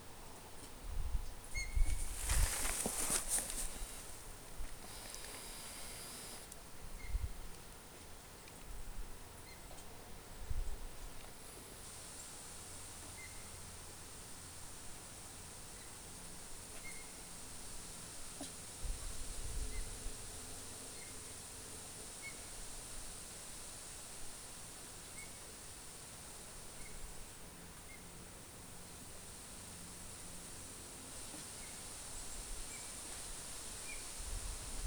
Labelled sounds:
Western Osprey (Pandion haliaetus)
- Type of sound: call
- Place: Abitibi-Ouest Regional County Municipality (near Duparquet), Abitibi-Témiscamingue, Quebec, Canada
- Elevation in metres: 280
- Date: 2023-08-04 14:00
- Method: in the hand